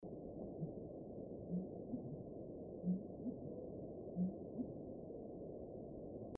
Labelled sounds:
American Bittern (Botaurus lentiginosus)
- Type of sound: song
- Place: Stony Creek Metropark, Macomb County, Michigan, United States
- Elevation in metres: 240
- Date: 2016-05-07 19:00
- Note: Same bird as XC315610 and XC315463